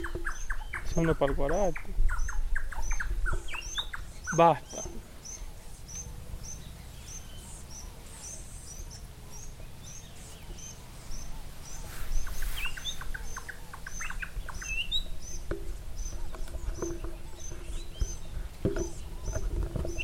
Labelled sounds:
Yellow Oriole (Icterus nigrogularis)
- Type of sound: song
- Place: Distracción, La Guajira, Colombia
- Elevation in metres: 650
- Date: 2016-06-30 08:30
- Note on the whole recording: One individual was heard at arid scrub. Recording distance was aprox 8 meters